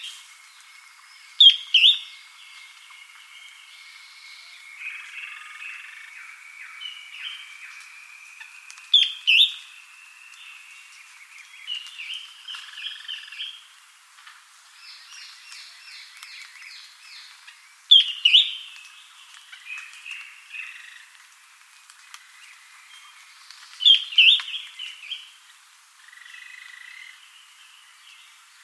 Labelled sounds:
Ferruginous Antbird (Drymophila ferruginea)
- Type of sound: song
- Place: Red Trail, Reserva Ecologica Guapiaçu, RJ, Brazil
- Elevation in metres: 1000
- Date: 2015-10-24 10:00